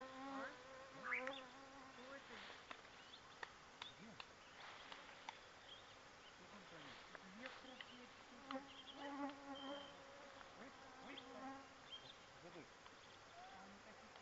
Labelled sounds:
European Nightjar (Caprimulgus europaeus)
- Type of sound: call, clapping their wings
- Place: Poretskiy rayon, Chuvashia, Russian Federation
- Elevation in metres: 80
- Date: 2013-06-10 23:30